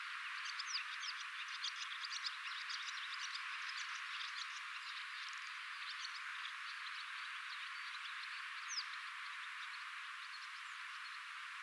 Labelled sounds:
Barn Swallow (Hirundo rustica)
- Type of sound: song
- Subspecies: tytleri
- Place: Baikal Ringing Station, Tankhoy, Irkutsk, Russian Federation
- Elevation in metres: 440
- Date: 2018-06-04 05:01